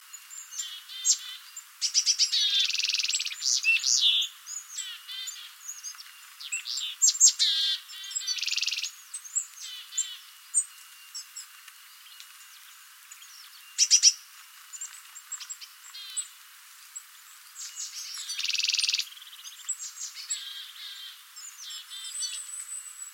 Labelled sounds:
Willow Tit (Poecile montanus)
- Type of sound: call, song
- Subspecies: rhenanus
- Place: Chaux-Neuve, Doubs, Franche-Comté, France
- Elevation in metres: 1400
- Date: 2014-09-05 12:00